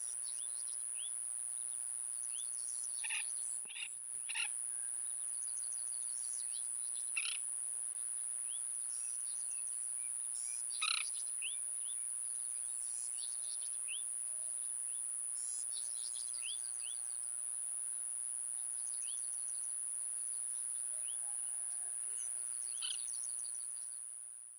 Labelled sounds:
Oriental Pratincole (Glareola maldivarum)
- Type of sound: call